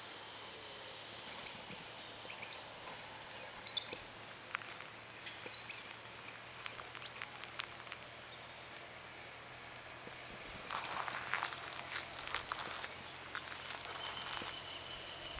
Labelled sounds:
Solitary Sandpiper (Tringa solitaria)
- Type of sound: alarm call
- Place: Arroyo Sauce, puente grande camino entre camping Drewans y Santa Ana, Colonia Ensanche Sauce, Entre Ríos, Argentina
- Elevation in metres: 35
- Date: 2011-02-03 18:26
- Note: Comiendo en la orilla del arroyo algo eutrófico por quintas y eucaliptales. Emite sonido cuando vuela por proximidad nuestra. Grabado con Roberto (Beto) Marsilli. S30°51'0.98' W57°56'58.88'